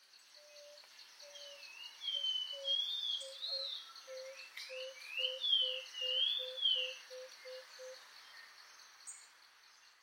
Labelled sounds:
Chestnut-breasted Nigrita (Nigrita bicolor)
- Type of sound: song
- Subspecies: brunnescens
- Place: TASOK grounds, Kinshasa, Congo (Democratic Republic)
- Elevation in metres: 340
- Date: 2016-02-16 08:00
- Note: ID by Ron Demy